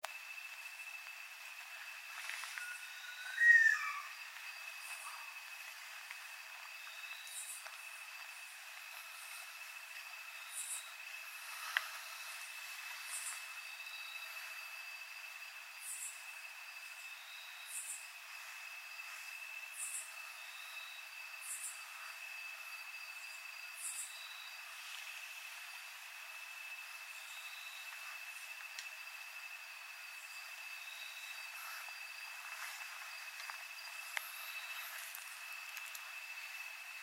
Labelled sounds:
Brown Fish Owl (Ketupa zeylonensis)
- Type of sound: song
- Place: Hainan, China
- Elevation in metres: 1100
- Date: 2019-02-16 21:30